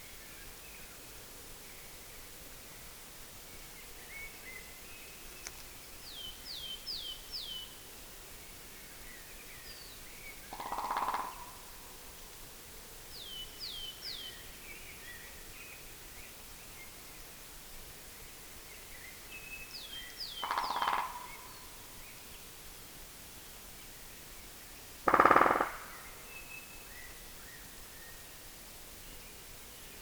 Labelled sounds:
Great Spotted Woodpecker (Dendrocopos major)
- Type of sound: drumming